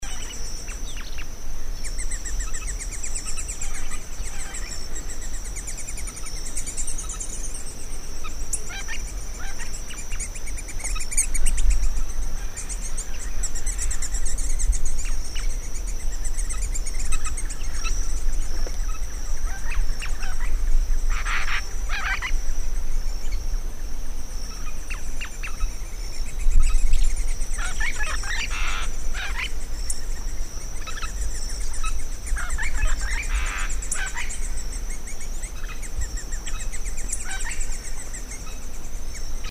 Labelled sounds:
Green-tailed Goldenthroat (Polytmus theresiae)
- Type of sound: song
- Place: Paragominas, Pará, Brazil
- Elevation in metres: 70
- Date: 2017-09-08 07:30